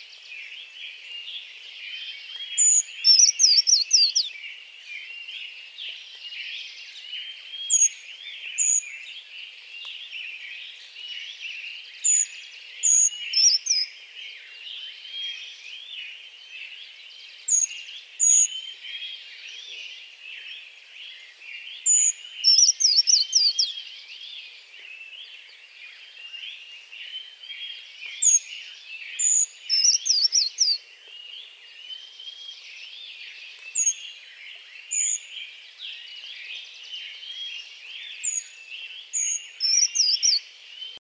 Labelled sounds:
Brown Creeper (Certhia americana)
- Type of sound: song